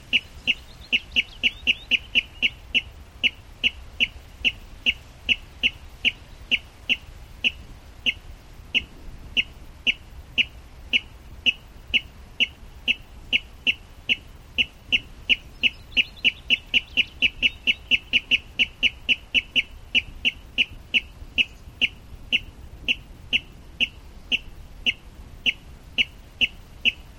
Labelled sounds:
Water Rail (Rallus aquaticus)
- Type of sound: song